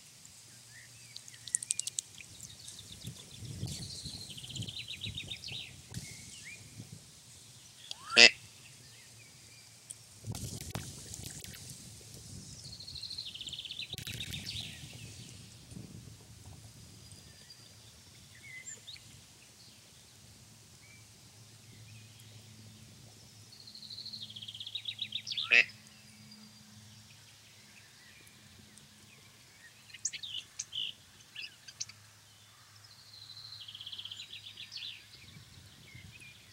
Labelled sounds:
Gadwall (Mareca strepera)
- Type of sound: call